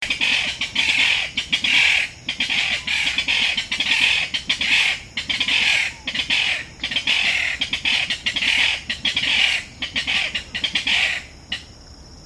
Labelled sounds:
Mangrove Rail (Rallus longirostris)
- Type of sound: song
- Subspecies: berryorum
- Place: Monjarás, Marcovia, Choluteca, Honduras
- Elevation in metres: 10
- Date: 2019-02-23 12:30